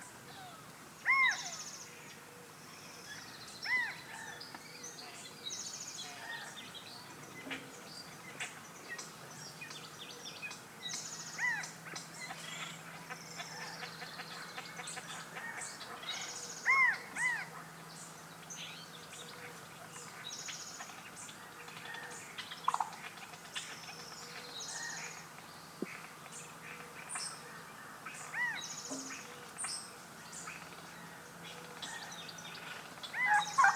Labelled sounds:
Wild Turkey (Meleagris gallopavo)
- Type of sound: call